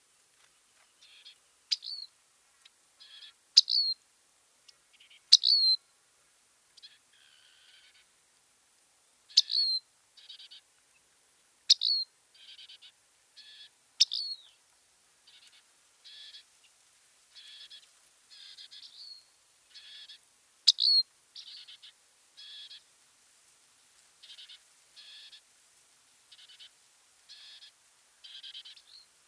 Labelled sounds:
Rock Wren (Salpinctes obsoletus)
- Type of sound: call